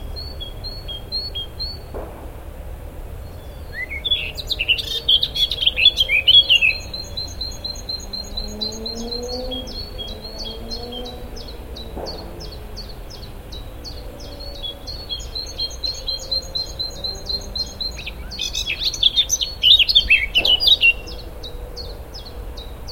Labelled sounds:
Eurasian Blackcap (Sylvia atricapilla)
- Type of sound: call